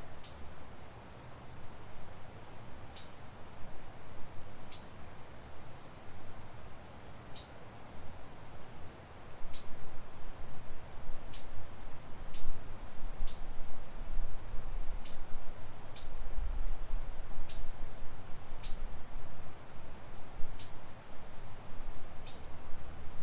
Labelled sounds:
Northern Waterthrush (Parkesia noveboracensis)
- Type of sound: call